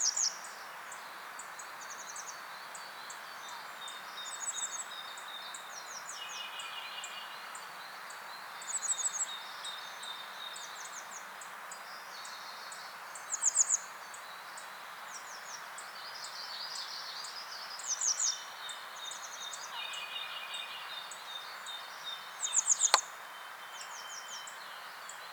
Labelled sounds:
Grey Wagtail (Motacilla cinerea)
- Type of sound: song